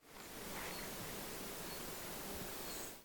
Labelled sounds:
Common Chiffchaff (Phylloscopus collybita)
- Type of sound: call
- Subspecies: tristis
- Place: Landsort, Nynäshamn Municipality, Stockholms län, Sweden
- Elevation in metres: 10
- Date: 2022-09-30 13:00